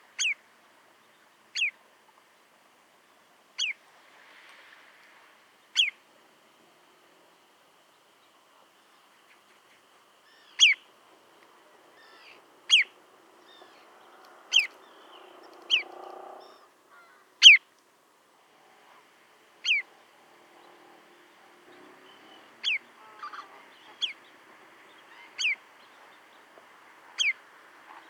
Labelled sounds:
Marsh Sandpiper (Tringa stagnatilis)
- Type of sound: flight call
- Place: Hyères, Var, Provence-Alpes-Côte d'Azur, France
- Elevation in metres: 0
- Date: 2017-08-23 19:00